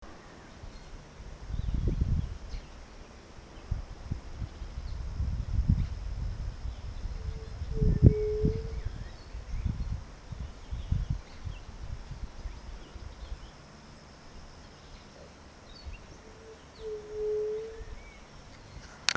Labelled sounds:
White-tipped Dove (Leptotila verreauxi)
- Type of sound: song
- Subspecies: bangsi
- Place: Aldea las Hojas, Area Protegida Trinacional [Trifinio] Montecristo, Ocotepeque, Honduras
- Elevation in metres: 2000
- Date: 2016-07-12 10:00